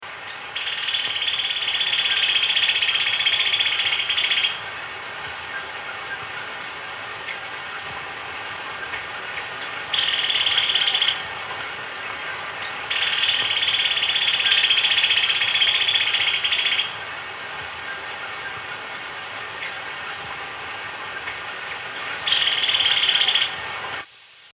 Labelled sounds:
Rufous-headed Parrotbill (Psittiparus bakeri)
- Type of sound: call
- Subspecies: magnirostris
- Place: Tam Dao, Vietnam